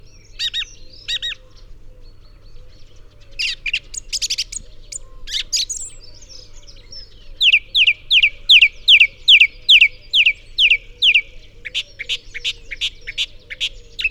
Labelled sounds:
Song Thrush (Turdus philomelos)
- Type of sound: song
- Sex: male
- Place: Ryedale District (near Helperthorpe), North Yorkshire, England, United Kingdom
- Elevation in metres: 80
- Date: 2009-03-09 06:36